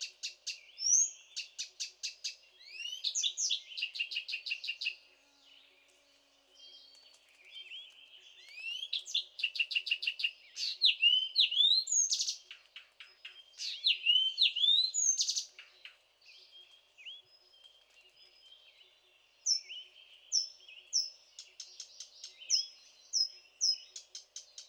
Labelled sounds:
Blyth's Reed Warbler (Acrocephalus dumetorum)
- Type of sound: song